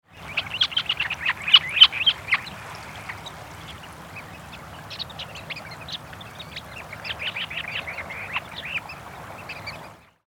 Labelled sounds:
Semipalmated Plover (Charadrius semipalmatus)
- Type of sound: call
- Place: Paracas peninsula, Ica, Peru
- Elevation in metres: 220
- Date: 2016-12-06